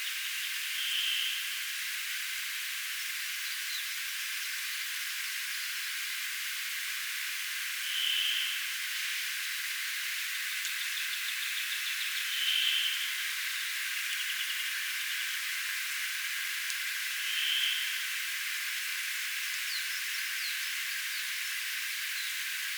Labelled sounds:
Brambling (Fringilla montifringilla)
- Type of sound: call